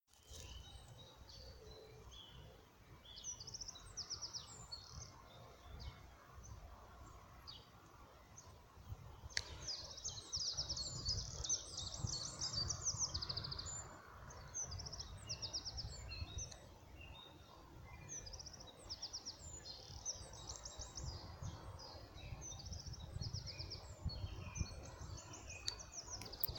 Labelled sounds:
Eurasian Wren (Troglodytes troglodytes)
- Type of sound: song
- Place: Gmina Osieczna (near Osieczna), leszczyński, wielkopolskie, Poland
- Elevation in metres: 80
- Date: 2019-03-27 12:00
- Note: Sunny weather